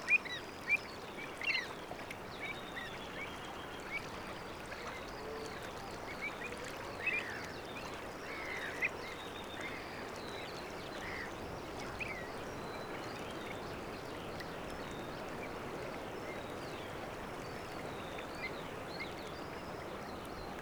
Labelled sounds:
Pied Avocet (Recurvirostra avosetta)
- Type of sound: call